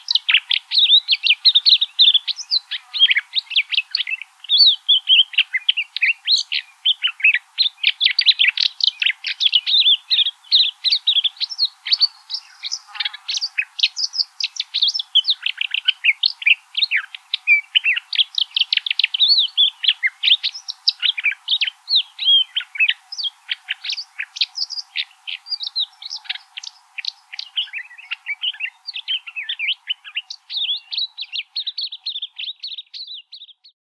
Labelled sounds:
Orange River White-eye (Zosterops pallidus)